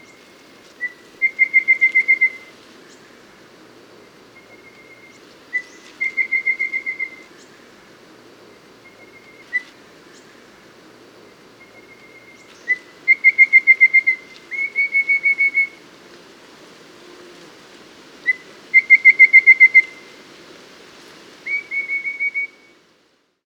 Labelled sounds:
Golden Babbler (Cyanoderma chrysaeum)
- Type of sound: song